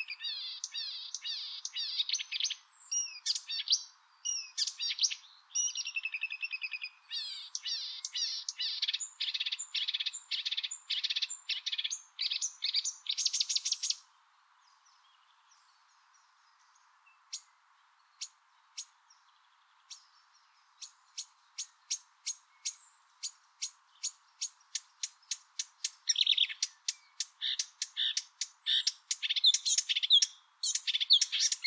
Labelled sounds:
Marsh Warbler (Acrocephalus palustris)
- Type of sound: song